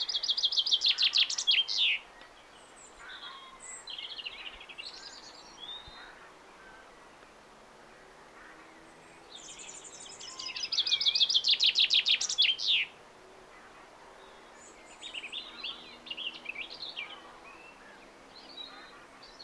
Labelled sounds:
Common Chaffinch (Fringilla coelebs)
- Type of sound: song